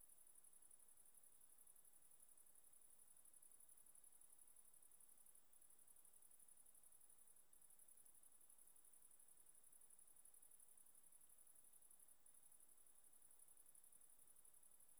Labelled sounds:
Great Green Bush-cricket (Tettigonia viridissima)
- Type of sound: calling song
- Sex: male
- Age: adult
- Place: (Aragon – Huesca); Pedruel; road verge, 25VII2021 loc 1, Spain
- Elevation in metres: 635
- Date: 2021-07-25 23:28